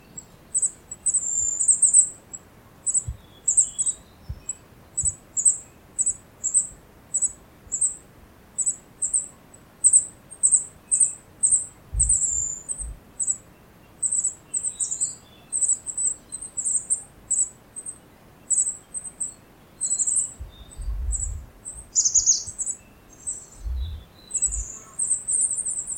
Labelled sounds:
Golden-crowned Kinglet (Regulus satrapa)
- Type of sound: call
- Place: Easton, Kittitas County, Washington, United States
- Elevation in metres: 750
- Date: 2018-07-27 08:00